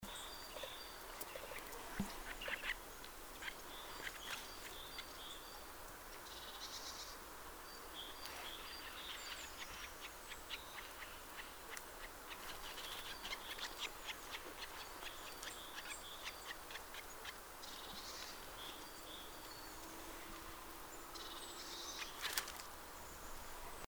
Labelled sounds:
Middle Spotted Woodpecker (Dendrocoptes medius)
- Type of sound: call
- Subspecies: medius
- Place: Zawadowskie Islands Vistula River Warsaw, Poland
- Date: 2010-03-14 11:00
- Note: call on copulation - quality bad because of quiet call